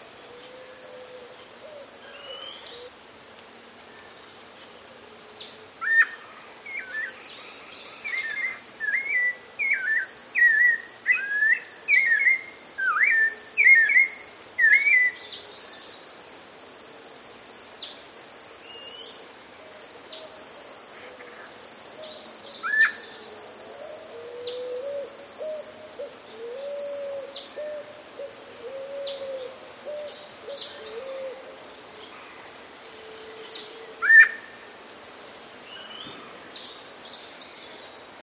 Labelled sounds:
White-necked Thrush (Turdus albicollis)